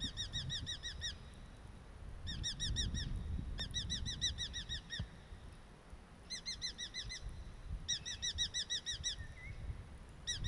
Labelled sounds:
Eurasian Hobby (Falco subbuteo)
- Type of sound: flight call